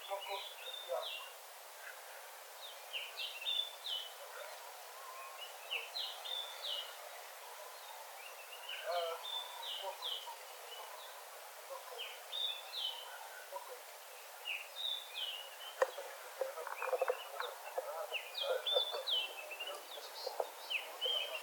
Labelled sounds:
White-browed Scrub Robin (Cercotrichas leucophrys)
- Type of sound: song